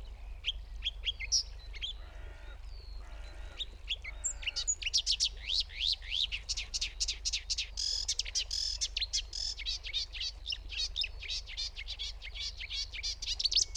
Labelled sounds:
Marsh Warbler (Acrocephalus palustris)
- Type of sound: song